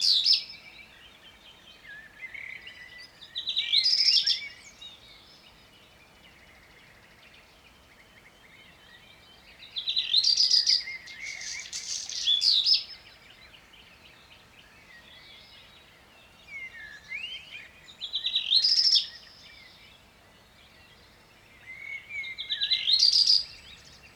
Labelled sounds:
Black Redstart (Phoenicurus ochruros)